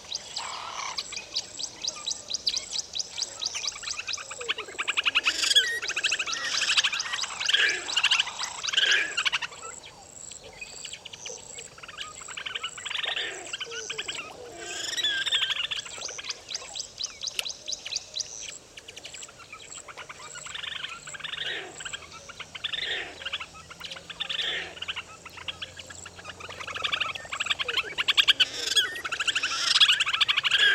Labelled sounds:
Black Crake (Zapornia flavirostra)
- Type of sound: song